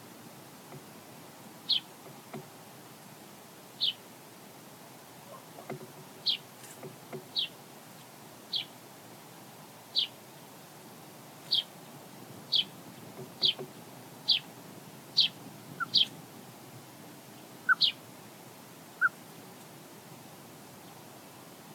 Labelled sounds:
Eurasian Tree Sparrow (Passer montanus)
- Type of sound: call